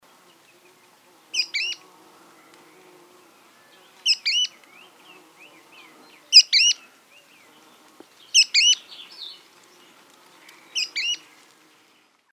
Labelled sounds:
Sooty-fronted Spinetail (Synallaxis frontalis)
- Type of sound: song
- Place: Agua Fria Road, Chapada dos Guimaraes, MT, Brazil
- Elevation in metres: 400
- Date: 2000-08-30 06:04